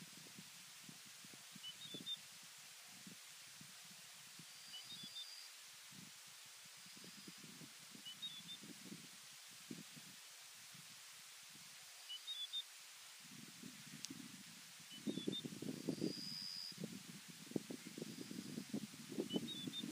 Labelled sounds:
Yellow Chat (Epthianura crocea)
- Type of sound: song
- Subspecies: crocea
- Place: Roebuck Plains Station, Western Australia, Australia
- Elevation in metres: 10
- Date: 2016-05-24 16:57
- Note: Calling from salt marsh at the edge of claypan, 3 breeding males one female seen